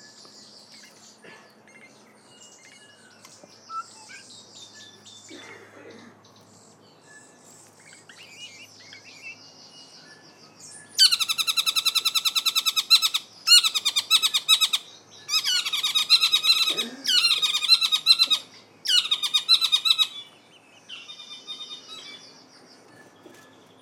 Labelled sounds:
North Island Saddleback (Philesturnus rufusater)
- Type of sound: call, song
- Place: Tiritiri Matangi Island, New Zealand
- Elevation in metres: 60
- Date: 2018-11-28 11:30
- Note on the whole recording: Natural vocalizations from a trio as they foraged up to 1m up in the understory of mostly-native forest. At the start were whispered "song" followed by the louder common call